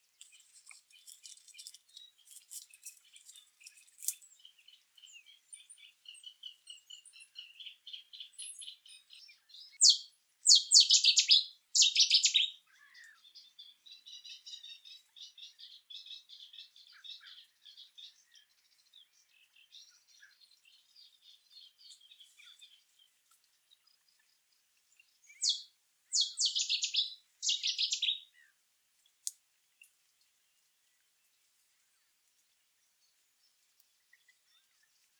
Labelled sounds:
Cetti's Warbler (Cettia cetti)
- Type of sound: song